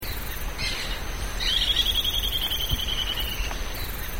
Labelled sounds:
Short-crested Flycatcher (Myiarchus ferox)
- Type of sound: song
- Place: Clearing at San Lorenzo, Riberalta, Beni, Bolivia
- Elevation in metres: 140
- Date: 1994-03-31 9:00